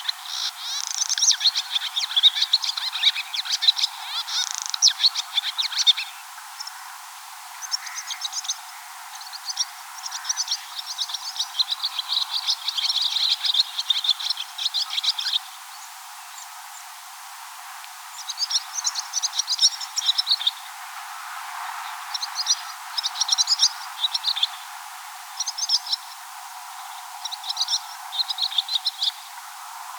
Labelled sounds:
Barn Swallow (Hirundo rustica)